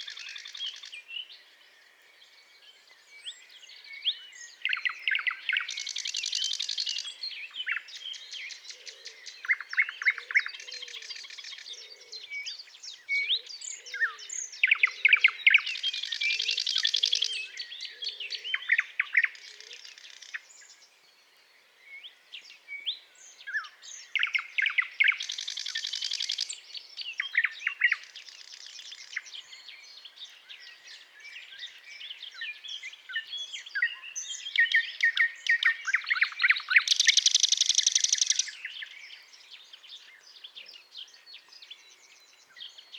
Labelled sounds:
Thrush Nightingale (Luscinia luscinia)
- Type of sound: song